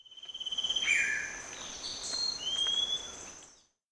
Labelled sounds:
Rufous Piha (Lipaugus unirufus)
- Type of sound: call
- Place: San Lorenzo, Tarrazu, San José, Costa Rica
- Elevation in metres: 600
- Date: 2020-05-09 13:30